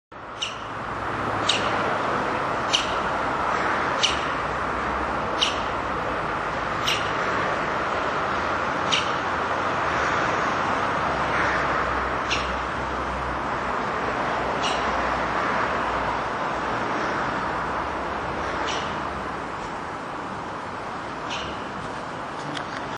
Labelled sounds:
Syrian Woodpecker (Dendrocopos syriacus)
- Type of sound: call
- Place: Cluj-Napoca, Municipiul Cluj - Napoca, Județul Cluj, Romania
- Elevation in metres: 340
- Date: 2019-09-04 14:30